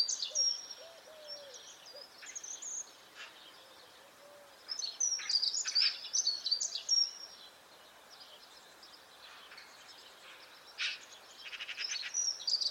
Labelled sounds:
Dunnock (Prunella modularis)
- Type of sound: song